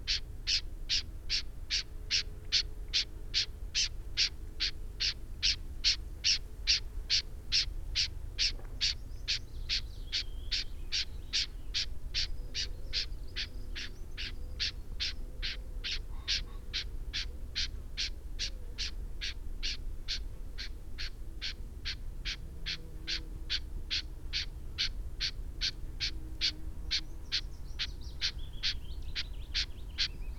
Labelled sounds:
Red-legged Partridge (Alectoris rufa)
- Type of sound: call